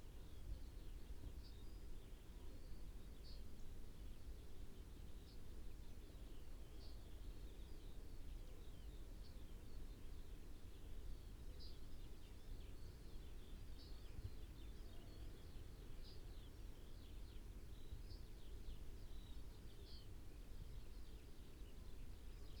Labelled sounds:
Corn Bunting (Emberiza calandra)